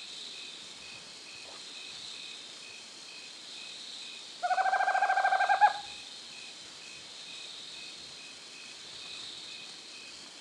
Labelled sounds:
Tropical Screech Owl (Megascops choliba)
- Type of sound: song